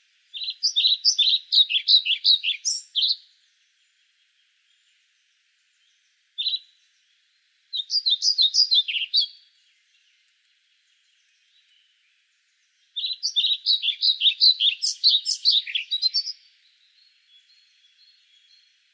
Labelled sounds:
European Pied Flycatcher (Ficedula hypoleuca)
- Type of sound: song